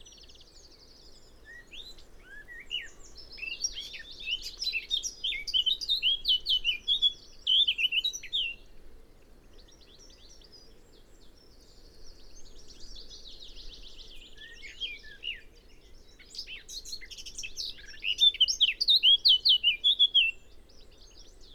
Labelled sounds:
Willow Warbler (Phylloscopus trochilus)
- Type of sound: song